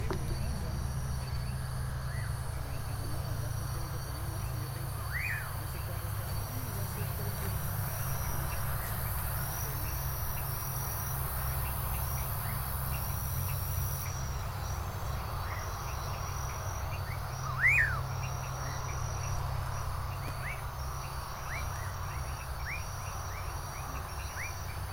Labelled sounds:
Pauraque (Nyctidromus albicollis)
- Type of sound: song
- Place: Villavicencio, Meta, Colombia
- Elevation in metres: 440
- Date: 2016-10-12 07:00
- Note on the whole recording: several individuals were heard at dusk on African palm monocultures. Recordings distance was 5 meters